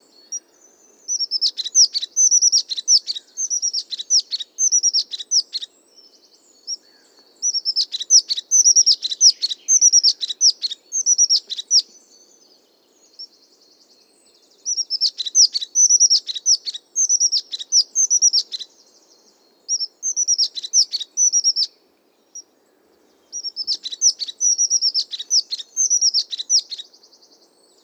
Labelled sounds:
European Crested Tit (Lophophanes cristatus)
- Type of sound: song
- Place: Loch Garten, Highland, Scotland, United Kingdom
- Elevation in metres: 240
- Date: 1993-04-10 07:30